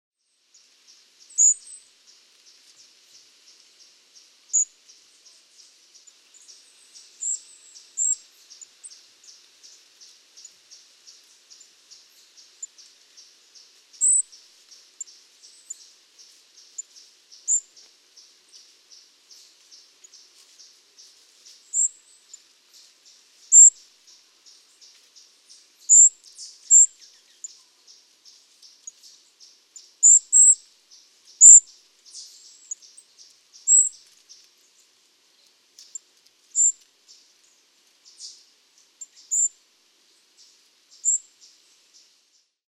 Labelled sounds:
Golden-crowned Kinglet (Regulus satrapa)
- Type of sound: call
- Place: Stanardsville, Greene County, Virginia, United States
- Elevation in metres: 1100
- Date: 2017-10-18 14:30
- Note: Along a trail in deciduous forest